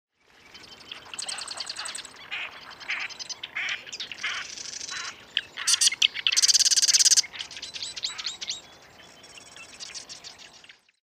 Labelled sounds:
Cinnamon Teal (Spatula cyanoptera)
- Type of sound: flight call
- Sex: female
- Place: west end of Pound Road, Niland, Imperial County, California, United States
- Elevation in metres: -70
- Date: 2015-04-28 06:51
- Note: pair in flight, I think this is the female calling